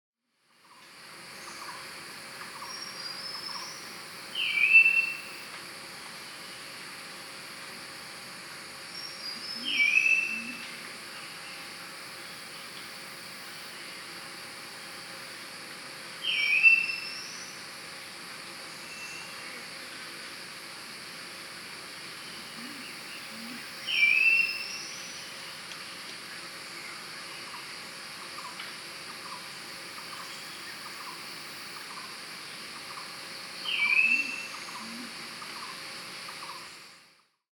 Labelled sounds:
Streaked Wren-Babbler (Gypsophila brevicaudata)
- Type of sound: song
- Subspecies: leucosticta
- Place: Fraser's Hill, Pahang, Malaysia
- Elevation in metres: 1200
- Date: 2019-09-12 08:30